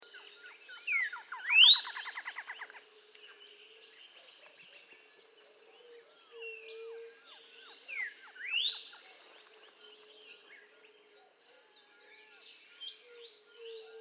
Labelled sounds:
Citreoline Trogon (Trogon citreolus)
- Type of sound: song
- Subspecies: citreolus
- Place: Panuco Road, Sinaloa, Mexico
- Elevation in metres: 600
- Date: 2019-04-22 07:25
- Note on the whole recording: interval shortened at 0:59 and 2:22; a few loud songs, but mostly very quiet, 'conversational' songs/interaction calls among three birds inside a viny tangle in a large TDF tree; no overt hostilities among them